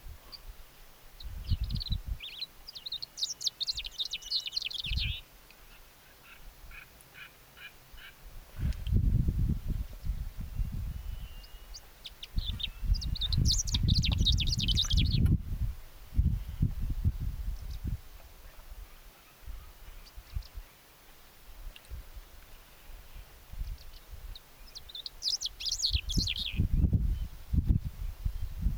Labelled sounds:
Fawn-colored Lark (Calendulauda africanoides)
- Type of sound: song